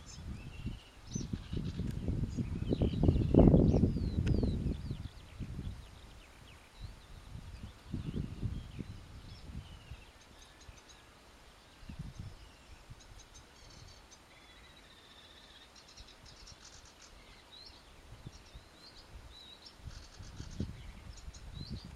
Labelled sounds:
Sedge Warbler (Acrocephalus schoenobaenus)
- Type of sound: song